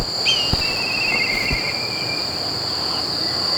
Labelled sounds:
Black Kite (Milvus migrans)
- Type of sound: flight call
- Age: adult
- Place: West Kolwa (near Kisumu), Kisumu Central, Kisumu County, Kenya
- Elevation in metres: 1100
- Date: 2023-06-07 07:00